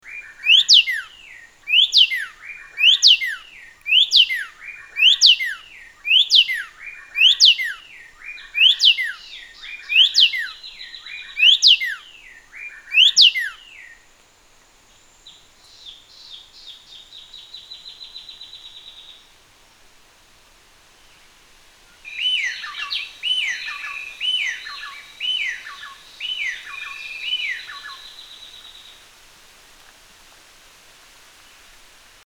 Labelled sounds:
Moustached Wren (Pheugopedius genibarbis)
- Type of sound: song
- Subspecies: juruanus
- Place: Collpa Chuncho, Tampopata, Madre de Dios, Peru
- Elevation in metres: 200
- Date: 2011-04-09 08:20
- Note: natural vocalization; from one of a pair. The other of the pair audible in the background